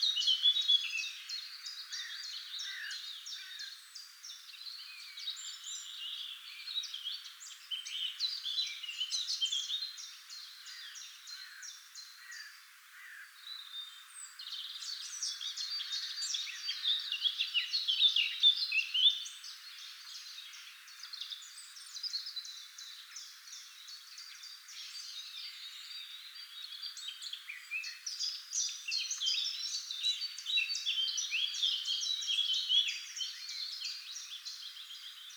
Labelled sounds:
Eurasian Blackcap (Sylvia atricapilla)
- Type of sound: song
- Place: Westbroek, De Bilt, Utrecht, Netherlands
- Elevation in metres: 0
- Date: 2016-04-08 14:00